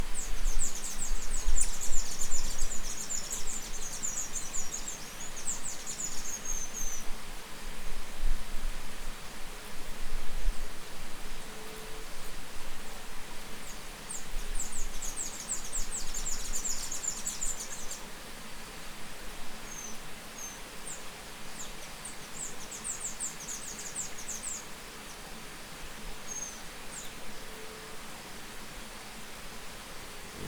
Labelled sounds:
Burnished-buff Tanager (Stilpnia cayana)
- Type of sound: song
- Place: Rio Bonito de Baixo - Nova Friburgo - RJ, Brazil
- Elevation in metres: 850
- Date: 2019-08-18 12:45
- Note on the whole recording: Edge of second growth forest